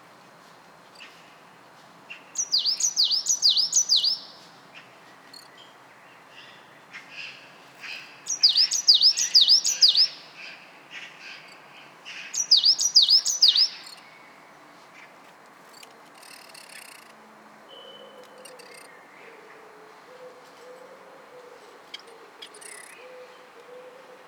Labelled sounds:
Coal Tit (Periparus ater)
- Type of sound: song